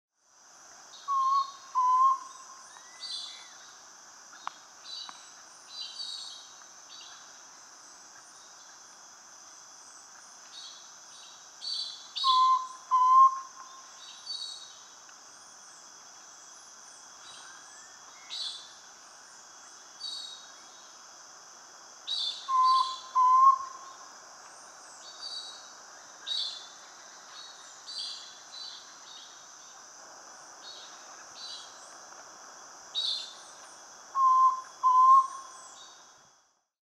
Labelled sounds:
White-throated Antpitta (Grallaria albigula)
- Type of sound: song
- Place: Calilegua NP, Jujuy, Argentina
- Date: 2013-10-19 18:00